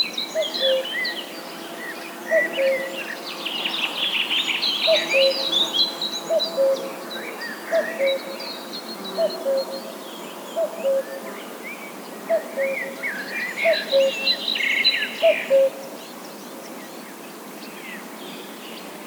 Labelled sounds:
Common Cuckoo (Cuculus canorus)
- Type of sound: song